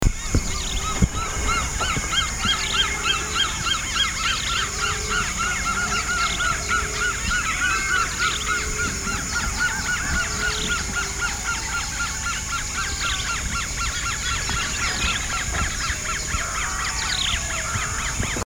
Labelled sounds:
Bushy-crested Hornbill (Anorrhinus galeritus)
- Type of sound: call
- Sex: female, male
- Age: adult
- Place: Kinabatangan District (near Kinabatangan), Bahagian Sandakan, Sabah, Malaysia
- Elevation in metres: 20
- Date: 2022-05-29 06:30